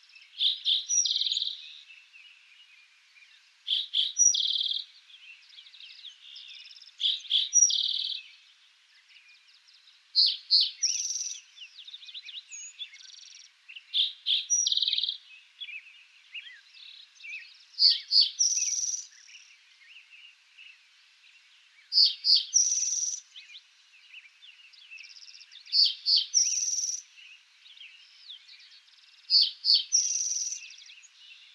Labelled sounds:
Spotted Towhee (Pipilo maculatus)
- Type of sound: song